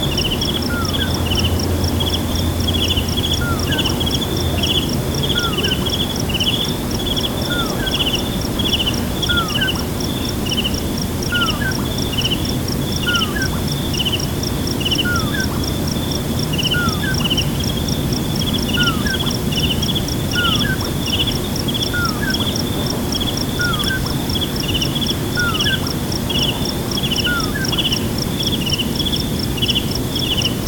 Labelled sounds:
Common Poorwill (Phalaenoptilus nuttallii)
- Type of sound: flight call, song
- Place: East Loma Alta Drive, Altadena, Los Angeles County, California, United States
- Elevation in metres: 460
- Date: 2018-04-02 21:07
- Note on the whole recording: Two distinct vocalizations by a common poorwill perched at the top of a roadcut in a patch of chaparral at the north edge of suburban Altadena. The "poor-will-o" calls were softer than usual for this species. There are also a small number of flight calls. Recorded at a range of about 10 meters. Equipment: Sony PCM-M10 recorder, a Sennheiser ME62 microphone, and a Telinga 0.56 m parabolic dish. Edits: trimmed and normalized to -3 dB. Loud insects are also audible